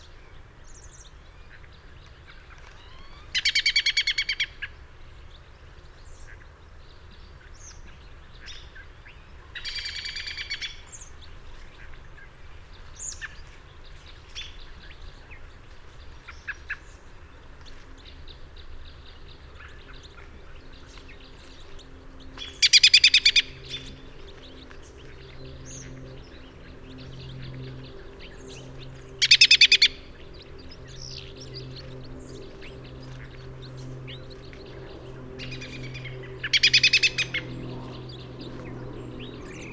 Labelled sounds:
Red Crossbill (Loxia curvirostra)
- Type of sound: call